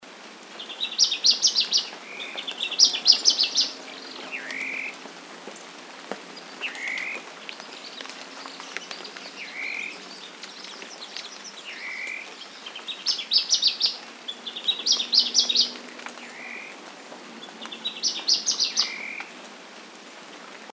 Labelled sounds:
Papuan Scrubwren (Aethomyias papuensis)
- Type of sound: song
- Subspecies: buergersi
- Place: Kumul Lodge, Enga province, Papua New Guinea
- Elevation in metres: 2800
- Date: 2007-06-22 10:38